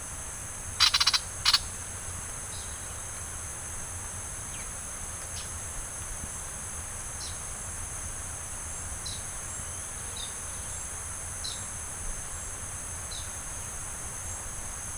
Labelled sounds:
Bay Wren (Cantorchilus nigricapillus)